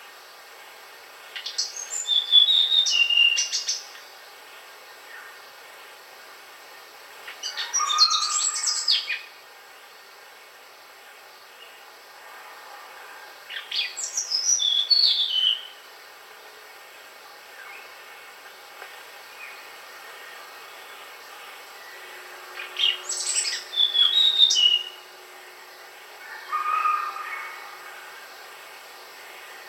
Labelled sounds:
Pale-chinned Blue Flycatcher (Cyornis poliogenys)
- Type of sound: song
- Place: Assam, India